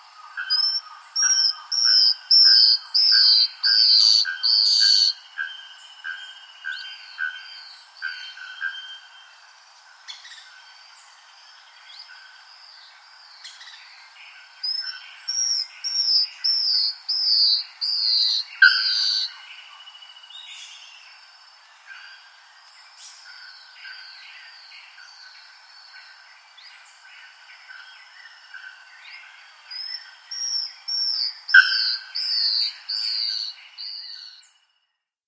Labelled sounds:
Scaled Antbird (Drymophila squamata)
- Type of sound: song